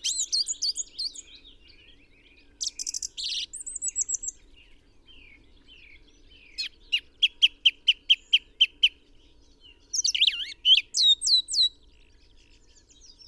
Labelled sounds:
Song Thrush (Turdus philomelos)
- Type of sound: song